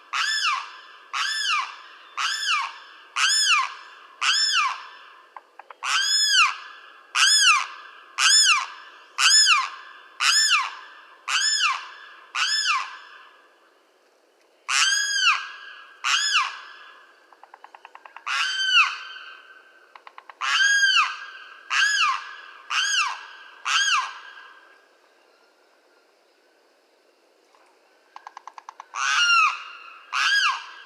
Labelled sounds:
Limpkin (Aramus guarauna)
- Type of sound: call